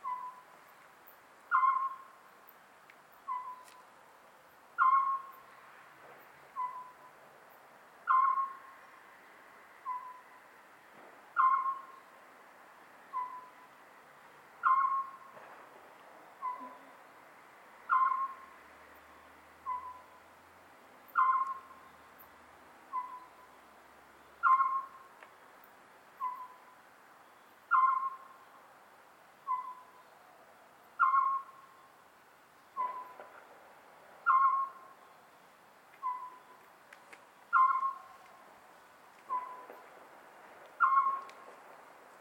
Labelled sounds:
Cyprus Scops Owl (Otus cyprius)
- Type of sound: song